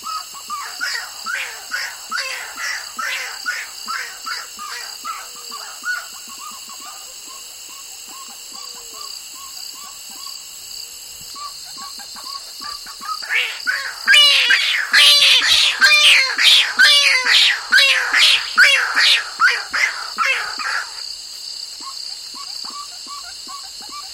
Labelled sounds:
Pale-vented Bush-hen (Amaurornis moluccana)
- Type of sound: call